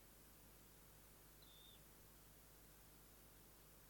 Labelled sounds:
Dunlin (Calidris alpina)
- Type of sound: nocturnal flight call
- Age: adult
- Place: Rùm, Highland Council, Scotland, United Kingdom
- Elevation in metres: 10
- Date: 2021-04-25 00:06